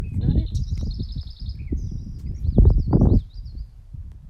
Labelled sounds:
Lincoln's Sparrow (Melospiza lincolnii)
- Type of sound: song
- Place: Halifax (near Black Point), Halifax Regional Municipality, Nova Scotia, Canada
- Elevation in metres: 109
- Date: 2020-06-01 07:26